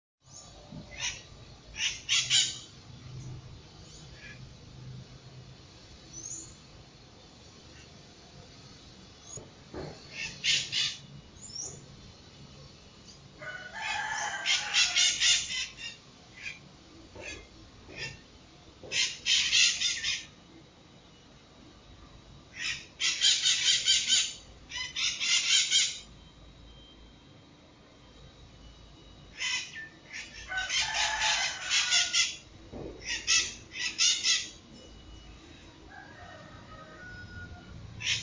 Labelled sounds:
White-eyed Parakeet (Psittacara leucophthalmus)
- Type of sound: call, voces humanas, golpes en madera, música
- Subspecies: callogenys
- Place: Leticia, Leticia, Amazonas, Colombia
- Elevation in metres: 80
- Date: 2022-08-29 08:30